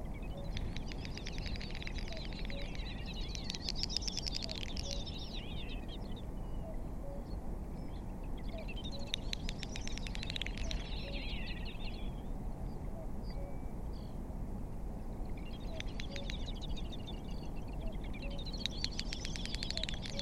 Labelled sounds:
Great Snipe (Gallinago media)